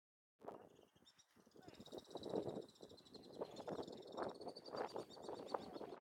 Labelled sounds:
Alpine Swift (Tachymarptis melba)
- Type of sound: call
- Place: Praia Dona Ana (near Lagos), Faro, Portugal
- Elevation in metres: 0
- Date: 2021-08-27 08:40